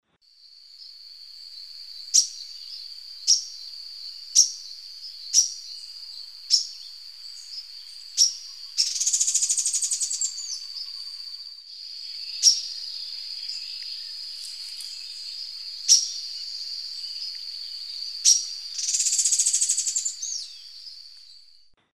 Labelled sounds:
Pacific Tuftedcheek (Pseudocolaptes johnsoni)
- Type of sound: call, song
- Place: El Oro: upper Buenaventura reserve, Ecuador
- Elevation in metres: 950
- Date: 1997-09-12